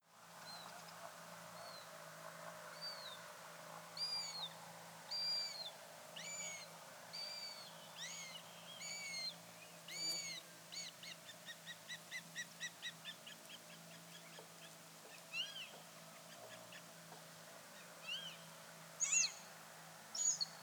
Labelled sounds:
Western Marsh Harrier (Circus aeruginosus)
- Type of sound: alarm call, call
- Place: Göksu deltası, Silifke, Mersin, Turkey
- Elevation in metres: 0
- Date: 2020-12-20 12:50
- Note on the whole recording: High-pass filtered (1000Hz, 6dB). d-100 + em172 clippy